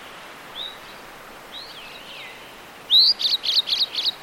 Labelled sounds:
Streaked Rosefinch (Carpodacus rubicilloides)
- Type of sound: song
- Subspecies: lucifer
- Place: Lhasa, Xizang (Tibet), China
- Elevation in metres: 4600
- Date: 2014-07-14 09:30